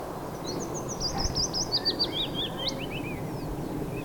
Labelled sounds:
Willow Warbler (Phylloscopus trochilus)
- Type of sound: song
- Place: Kalmthout, Antwerpen, Vlaanderen, Belgium
- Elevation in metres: 20
- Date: 2018-03-31 00:00